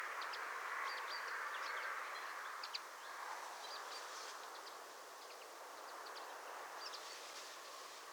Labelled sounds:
Common Linnet (Linaria cannabina)
- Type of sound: call
- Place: Davron, Yvelines, Île-de-France, France
- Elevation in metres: 110
- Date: 2021-08-25 07:00